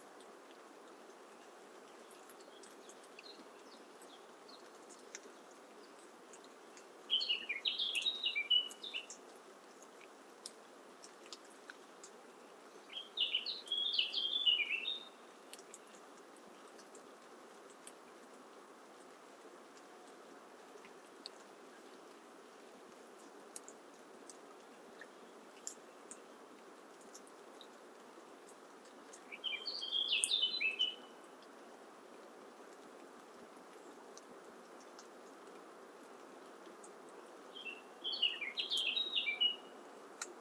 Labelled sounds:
Eurasian Blackcap (Sylvia atricapilla)
- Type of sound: song